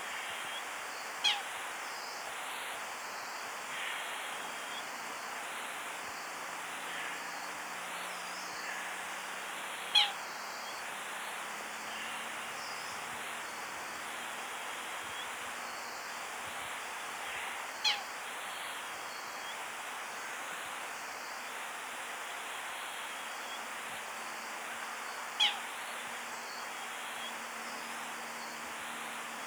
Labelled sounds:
Kinglet Manakin (Machaeropterus regulus)
- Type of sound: song